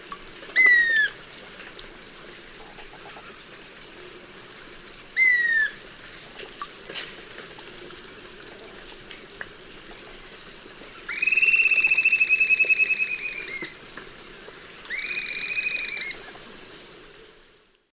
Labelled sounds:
Swainson's Flycatcher (Myiarchus swainsoni)